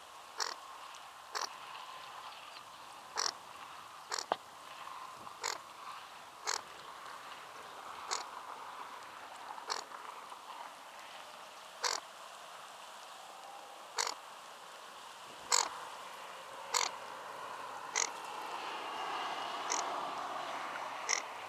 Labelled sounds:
Barrow's Goldeneye (Bucephala islandica)